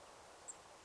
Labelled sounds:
Song Thrush (Turdus philomelos)
- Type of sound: flight call
- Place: Armorique Natural Regional Park (near Ouessant), Finistère, Bretagne, France
- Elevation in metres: 30
- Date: 2018-10-30 09:00